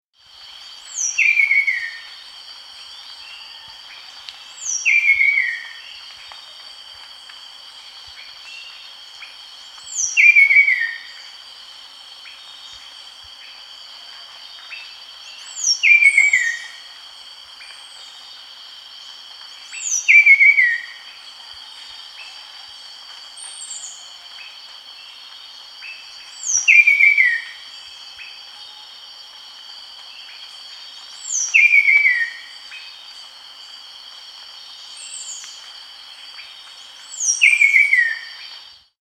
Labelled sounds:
White-breasted Wood Wren (Henicorhina leucosticta)
- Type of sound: song
- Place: Bellavista reserve, Victoria, Caldas, Colombia
- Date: 2009-12-28 06:45